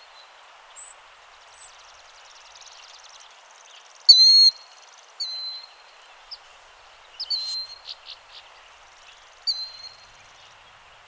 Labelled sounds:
Killdeer (Charadrius vociferus)
- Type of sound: call